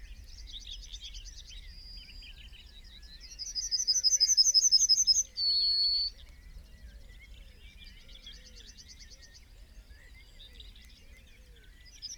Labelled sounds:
Yellowhammer (Emberiza citrinella)
- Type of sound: song